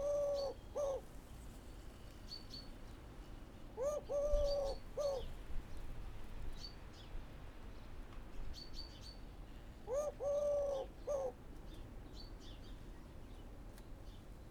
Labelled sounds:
Eurasian Collared Dove (Streptopelia decaocto)